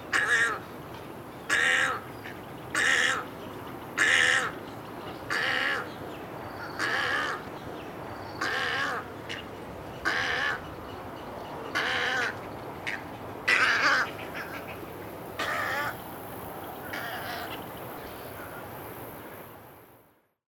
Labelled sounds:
Tricolored Heron (Egretta tricolor)